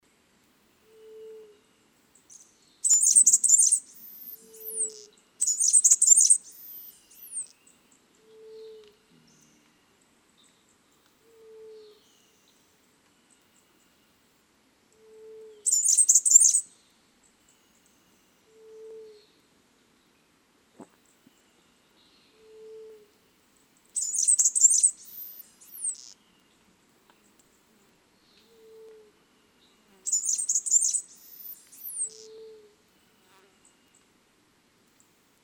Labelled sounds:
Sooty Grassquit (Asemospiza fuliginosa)
- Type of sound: song
- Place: Paratí. Patrimônio, Brazil
- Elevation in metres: 50
- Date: 2001-09-24 08:24
- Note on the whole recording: Track behind Condomínio Laranjeiras - natural song of bird perched in small tree up a gleichaenia covered bank